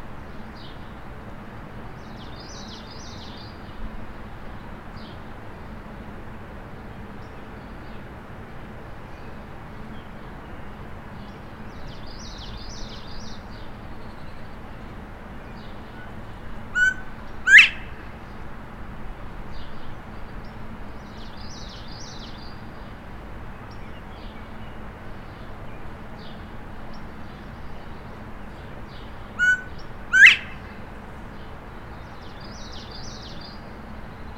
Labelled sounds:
Northern Bobwhite (Colinus virginianus)
- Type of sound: song